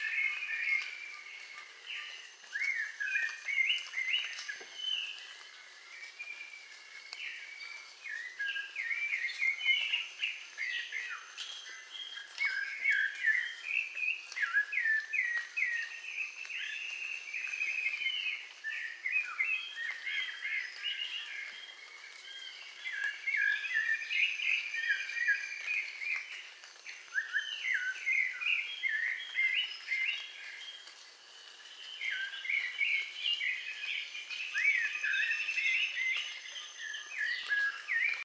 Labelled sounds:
Pale-breasted Thrush (Turdus leucomelas)
- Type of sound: dawn song